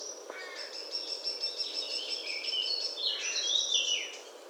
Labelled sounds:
Lesser Spotted Woodpecker (Dryobates minor)
- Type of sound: song
- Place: Caderousse, Vaucluse, Provence-Alpes-Côte d'Azur, France
- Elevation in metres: 30
- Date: 2020-04-06 11:30